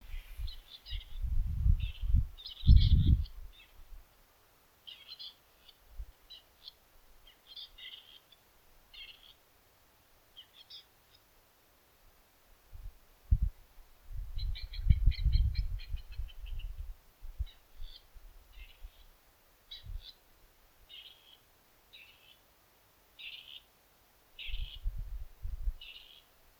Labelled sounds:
Grey Partridge (Perdix perdix)
- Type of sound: song
- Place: Mörbylånga Municipality, Kalmar län, Sweden
- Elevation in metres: 0
- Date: 2022-02-22 18:00